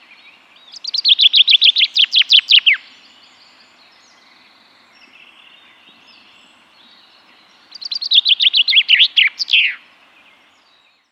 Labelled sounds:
Common Chaffinch (Fringilla coelebs)